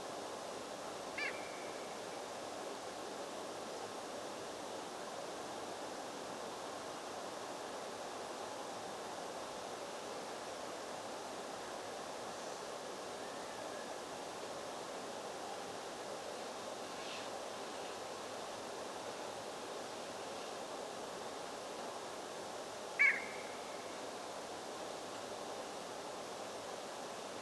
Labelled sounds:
Little Bittern (Ixobrychus minutus)
- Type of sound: nocturnal flight call
- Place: Tarnos, Landes, Nouvelle-Aquitaine, France
- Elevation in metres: 40
- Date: 2022-09-01 03:10
- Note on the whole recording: filters used : amplify, high pass